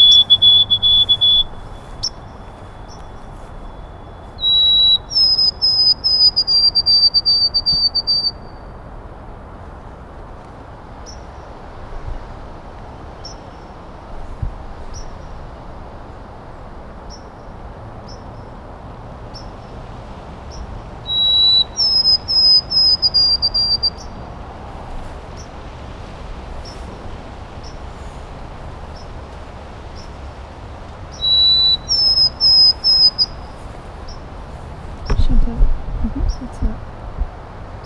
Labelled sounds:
White-throated Sparrow (Zonotrichia albicollis)
- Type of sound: song